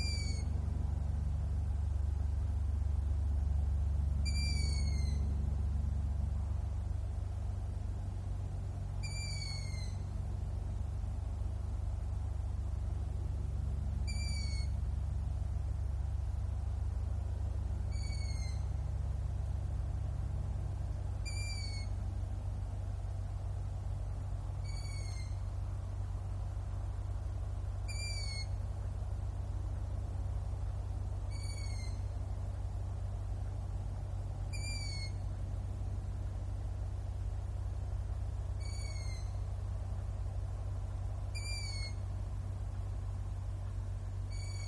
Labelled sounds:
Long-eared Owl (Asio otus)
- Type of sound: begging call